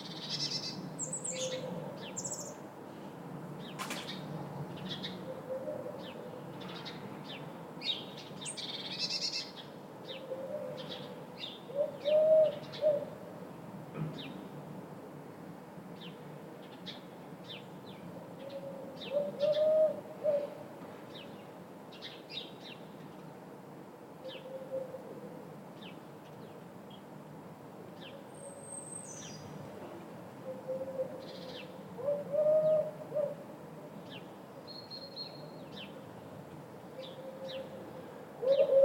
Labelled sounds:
Eurasian Collared Dove (Streptopelia decaocto)
- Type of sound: song